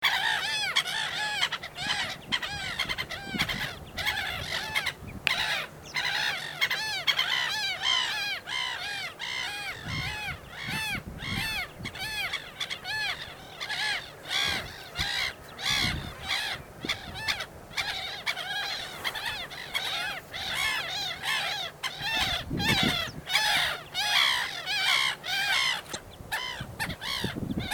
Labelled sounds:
Black-headed Gull (Chroicocephalus ridibundus)
- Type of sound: call
- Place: Novocheboksarsk, gorod Novocheboksarsk, Chuvash Republic, Russian Federation
- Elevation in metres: 60
- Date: 2014-07-13 08:30